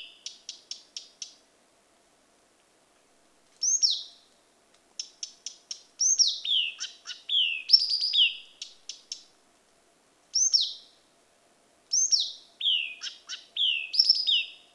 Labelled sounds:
Blyth's Reed Warbler (Acrocephalus dumetorum)